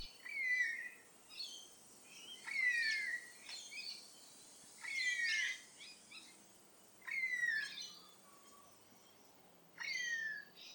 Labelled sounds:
Australian Magpie (Gymnorhina tibicen)
- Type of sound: call
- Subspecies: dorsalis
- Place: Mount Lawley, Western Australia, Australia
- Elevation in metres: 30
- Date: 2017-04-30 03:30